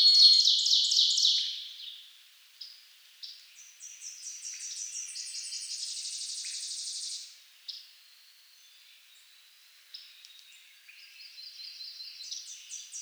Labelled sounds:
Ovenbird (Seiurus aurocapilla)
- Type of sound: song